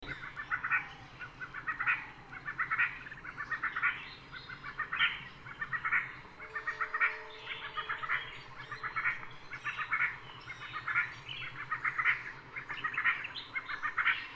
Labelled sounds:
Red Spurfowl (Galloperdix spadicea)
- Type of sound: call, song
- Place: Pale-Velsao, Goa, India
- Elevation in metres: 10
- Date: 2015-01-08 07:00